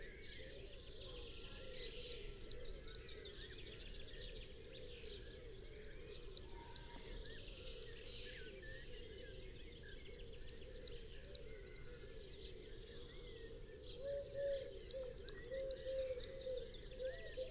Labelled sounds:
Eurasian Blue Tit (Cyanistes caeruleus)
- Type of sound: call
- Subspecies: obscurus
- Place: Ryedale District (near Helperthorpe), North Yorkshire, England, United Kingdom
- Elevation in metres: 80
- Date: 2022-04-29 05:24